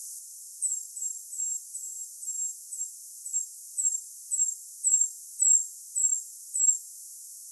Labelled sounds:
Eurasian Treecreeper (Certhia familiaris)
- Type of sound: call
- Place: Siebentischwald, Augsburg, Bavarian Swabia, Bavaria, Germany
- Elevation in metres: 500
- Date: 2015-12-12 09:30
- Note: "conflict call" -- - in mixed forest >> sound was trapped